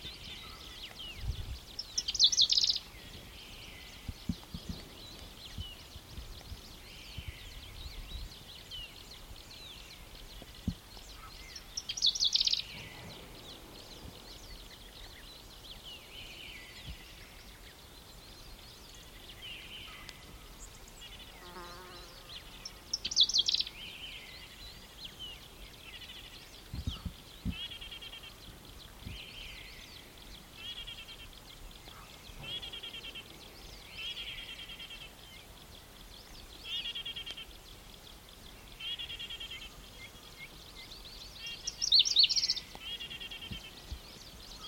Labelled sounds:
Yellow-streaked Warbler (Phylloscopus armandii)
- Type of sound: song
- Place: Baxi Forest, Sichuan, China
- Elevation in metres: 3505
- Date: 2019-06-16 10:30